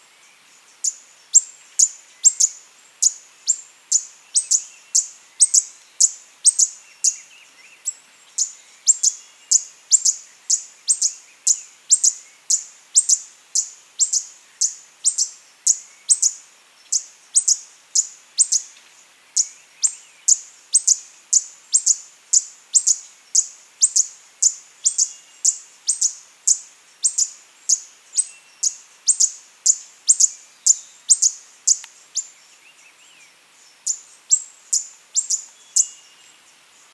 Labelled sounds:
Lesser Violetear (Colibri cyanotus)
- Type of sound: song